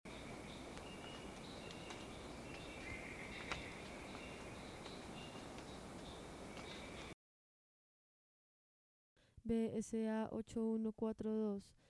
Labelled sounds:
Strong-billed Woodcreeper (Xiphocolaptes promeropirhynchus)